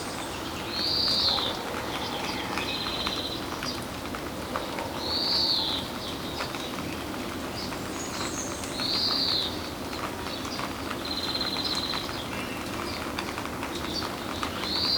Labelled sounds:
European Greenfinch (Chloris chloris)
- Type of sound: song